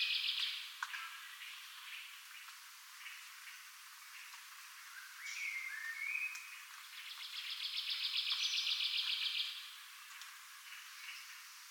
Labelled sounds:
Evergreen Forest Warbler (Bradypterus lopezi)
- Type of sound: song